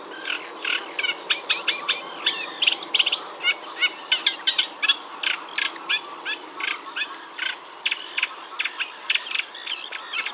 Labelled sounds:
Eurasian Reed Warbler (Acrocephalus scirpaceus)
- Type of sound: song